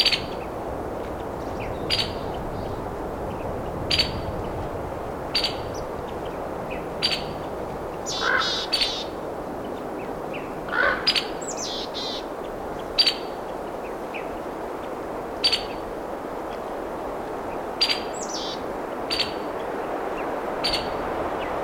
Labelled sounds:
White-headed Woodpecker (Leuconotopicus albolarvatus)
- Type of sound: call